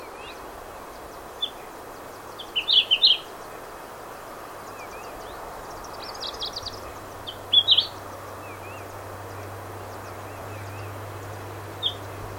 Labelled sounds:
Bianchi's Warbler (Phylloscopus valentini)
- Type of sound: song
- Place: Balang Shan Pass, Sichuan, China
- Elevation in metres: 4500
- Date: 2015-06-06 10:00